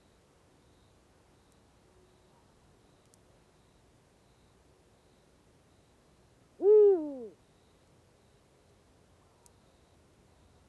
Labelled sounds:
Eurasian Eagle-Owl (Bubo bubo)
- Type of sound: song